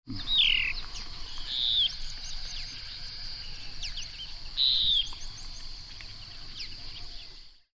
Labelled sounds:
Rufous-rumped Lark (Pinarocorys erythropygia)
- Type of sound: call
- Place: Mole National Park, Ghana
- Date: 2022-03-18 09:00